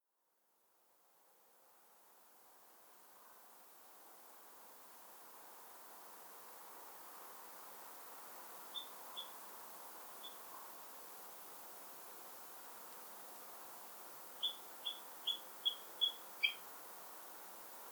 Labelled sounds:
Little Grebe (Tachybaptus ruficollis)
- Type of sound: flight call, nocturnal flight call
- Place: Ida Gerhard, Netherlands
- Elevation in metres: 10
- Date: 2021-05-28 00:43